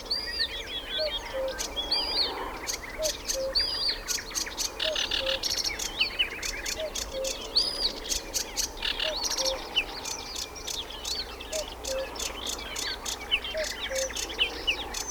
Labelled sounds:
Sedge Warbler (Acrocephalus schoenobaenus)
- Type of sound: song